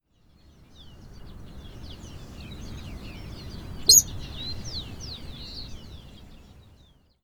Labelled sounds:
Plumbeous Rail (Pardirallus sanguinolentus)
- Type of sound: call
- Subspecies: landbecki
- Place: Tranque La Cadellada, Batuco, Región Metropolitana, Chile
- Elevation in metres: 500
- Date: 2019-05-18 12:30